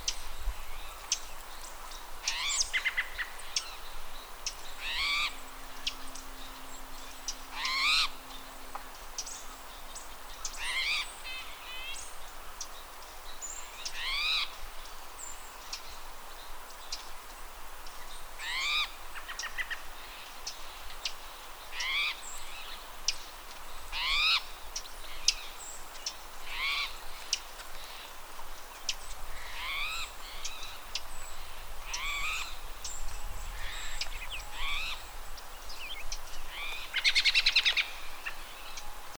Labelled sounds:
Sooty Fox Sparrow (Passerella unalaschcensis)